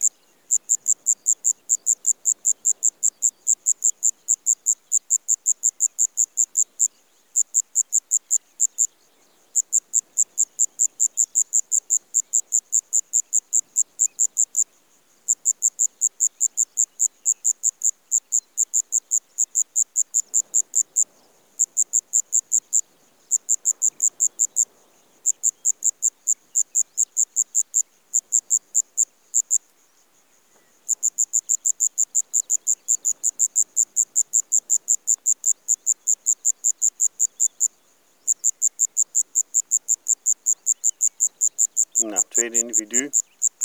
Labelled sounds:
Eumodicogryllus theryi
- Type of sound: calling song